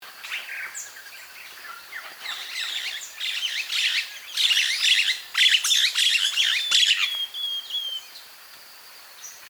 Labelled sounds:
Boat-billed Flycatcher (Megarynchus pitangua)
- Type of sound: call
- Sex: female, male
- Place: Reserva Ecológica de Guapi Açu (REGUA), RJ, Brazil
- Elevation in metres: 30
- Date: 2017-08-30 09:00
- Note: Pair calling from about 20ft above me